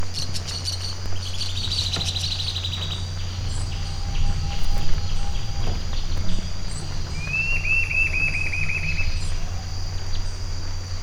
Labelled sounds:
Curve-billed Scythebill (Campylorhamphus procurvoides)
- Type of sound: song
- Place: Brazil
- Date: 2009-04-17